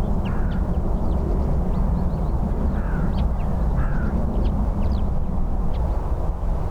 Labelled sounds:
Eurasian Tree Sparrow (Passer montanus)
- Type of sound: flight call
- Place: Chaudfontaine, Liège, Wallonie, Belgium
- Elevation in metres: 100
- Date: 2023-10-18 11:30